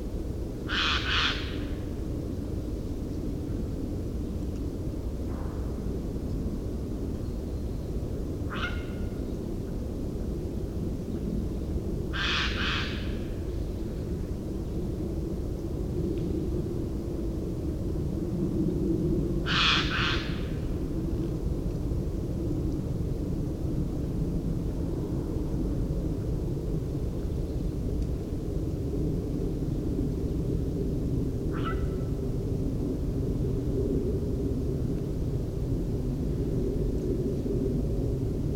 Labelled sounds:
Eurasian Jay (Garrulus glandarius)